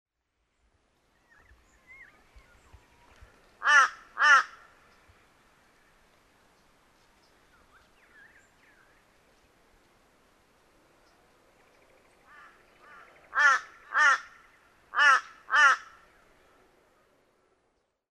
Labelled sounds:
Torresian Crow (Corvus orru)
- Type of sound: song
- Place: Bromfield Swamp, Queensland, Australia
- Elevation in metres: 750
- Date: 2015-08-19 09:30